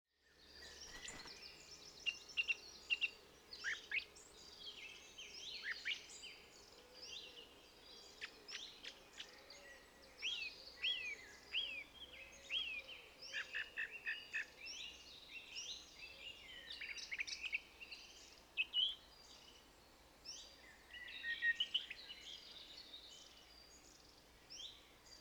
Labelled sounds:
Song Thrush (Turdus philomelos)
- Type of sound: song, subsong
- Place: Nébias, Aude, Occitanie, France
- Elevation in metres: 700
- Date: 2023-04-10 07:35
- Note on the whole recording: r05 + esm stereo aom5024